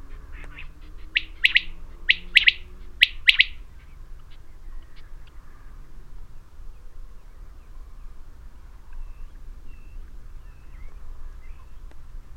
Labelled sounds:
Common Quail (Coturnix coturnix)
- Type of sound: call